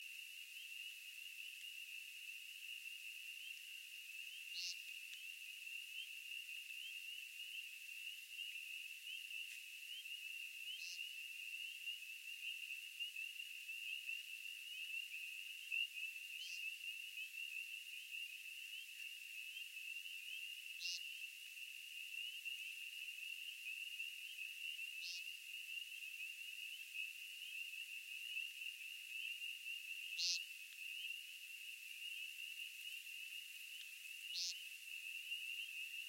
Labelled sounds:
American Woodcock (Scolopax minor)
- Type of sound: song
- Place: Peterborough, Peterborough County, Ontario, Canada
- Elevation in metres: 220
- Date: 2015-04-28 10:00
- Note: Heard two American Woodcock "peenting" at Haroldtown Conservation area. This is a small conservation area with cedar, shrubs and overgrown fields